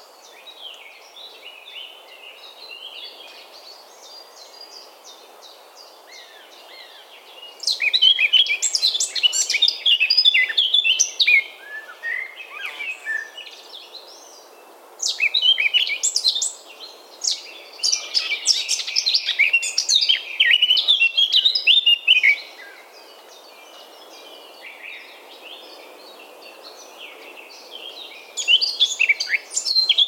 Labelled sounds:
Eurasian Blackcap (Sylvia atricapilla)
- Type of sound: song